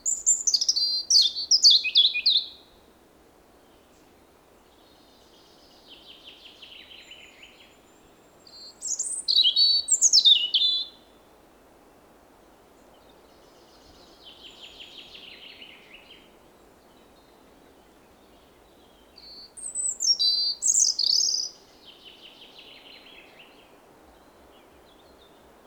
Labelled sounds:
European Robin (Erithacus rubecula)
- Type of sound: song